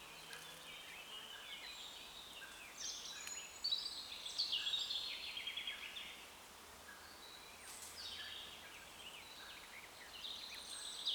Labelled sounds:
Eurasian Blackcap (Sylvia atricapilla)
- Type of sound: song